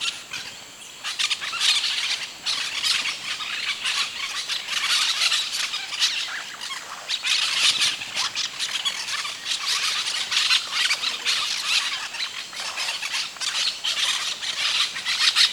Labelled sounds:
Brown-throated Parakeet (Eupsittula pertinax)
- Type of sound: song